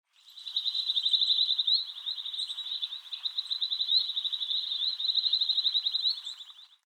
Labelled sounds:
Long-tailed Minivet (Pericrocotus ethologus)
- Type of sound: song
- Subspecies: ethologus
- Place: Wu Wei Temple, Dali, Yunnan, China
- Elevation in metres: 2300
- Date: 2021-07-18 10:30